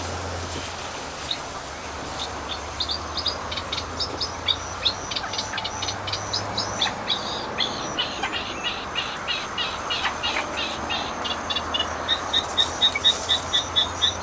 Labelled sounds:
African Reed Warbler (Acrocephalus baeticatus)
- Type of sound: song